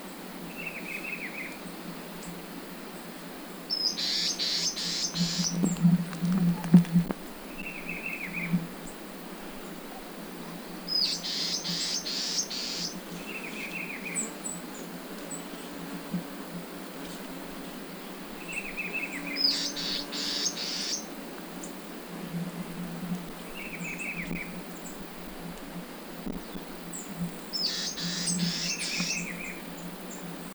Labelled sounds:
Rufous-tailed Antbird (Drymophila genei)
- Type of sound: song